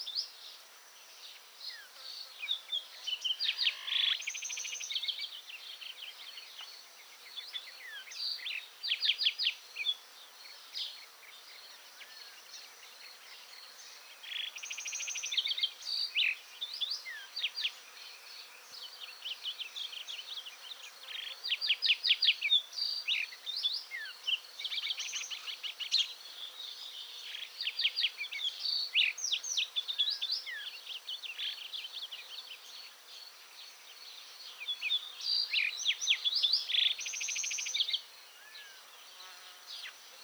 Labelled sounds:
Lark Sparrow (Chondestes grammacus)
- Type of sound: song